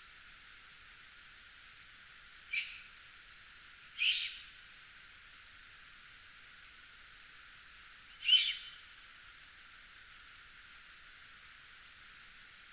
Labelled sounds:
Eurasian Eagle-Owl (Bubo bubo)
- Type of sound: Call from juvenile